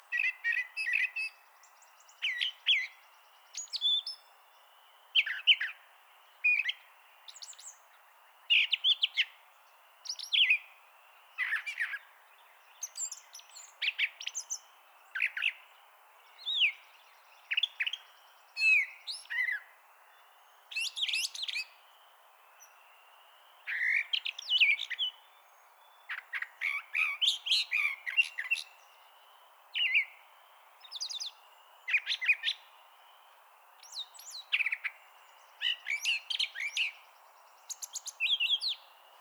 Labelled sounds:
Brown Thrasher (Toxostoma rufum)
- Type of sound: song
- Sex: male
- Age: adult
- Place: George Washington NF, Indian Grave Ridge, Area, Page County, Virginia, United States
- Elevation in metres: 260
- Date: 2023-03-31 12:28